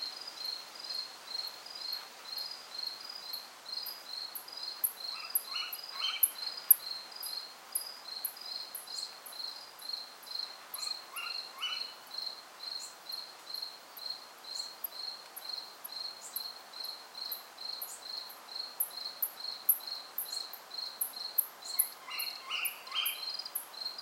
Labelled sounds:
Tawny Owl (Strix aluco)
- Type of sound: call